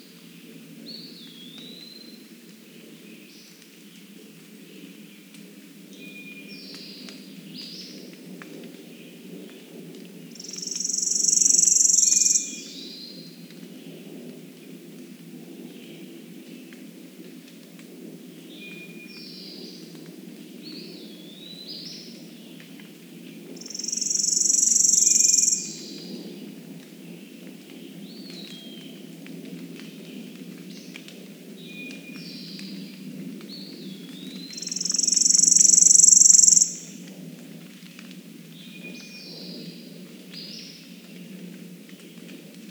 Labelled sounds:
Worm-eating Warbler (Helmitheros vermivorum)
- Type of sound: song